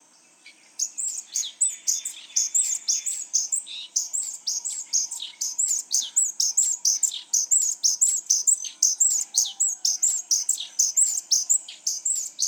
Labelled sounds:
Seychelles Sunbird (Cinnyris dussumieri)
- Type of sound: song
- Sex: male
- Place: Mahé, Baie Lazare, Seychelles
- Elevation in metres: 20
- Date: 2018-09-19 06:00